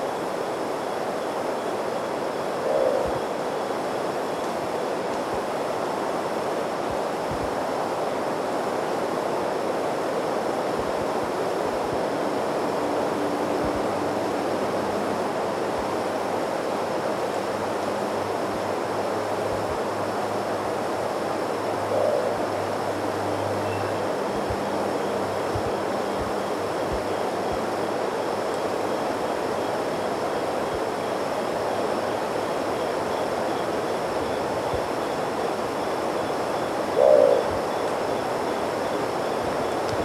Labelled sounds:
Rusty-barred Owl (Strix hylophila)
- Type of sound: song